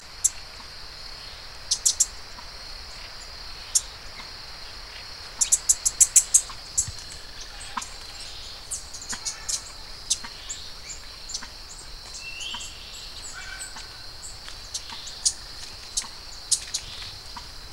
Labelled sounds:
Red-necked Tanager (Tangara cyanocephala)
- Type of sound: call
- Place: Ubatuba - Pica Pau area, Sao Paulo, Brazil
- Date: 2004-07-23 16:30
- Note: ID certainty 100%. (Archiv. tape 322 side B track 21 seq. A)